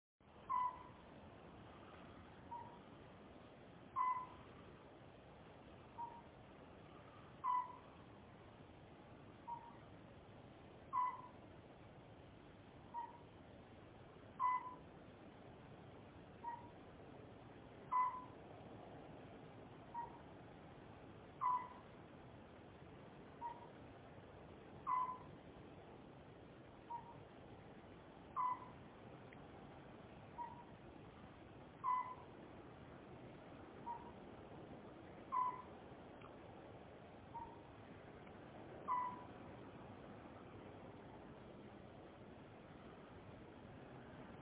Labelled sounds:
Cyprus Scops Owl (Otus cyprius)
- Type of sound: call
- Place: Esentepe, Cyprus
- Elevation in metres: 200
- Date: 2019-05-02 20:30
- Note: Recorded using an Android tablet in AMR format and converted to MP3 without any modification to the sound. We are surrounded by Cyprus Scops Owls that live and breed in the pine trees around our villa and during the breeding season they call every night for hours on end. The sex is unknown as we only tend to see the birds in silhouette with only moonlight to illuminate them although several birds have been well photographed by local photographers in the last few days